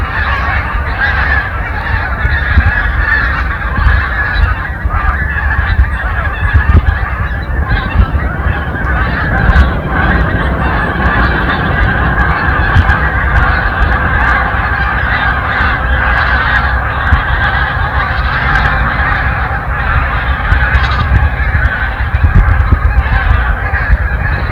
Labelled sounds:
Tundra Bean Goose (Anser serrirostris)
- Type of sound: call, flight call
- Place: Gmina Oborniki (near Kiszewko), Oborniki County, Greater Poland Voivodeship, Poland
- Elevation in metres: 60
- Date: 2021-03-09 08:30
- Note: Geese flying out of the night shelter (fish pond) into the fields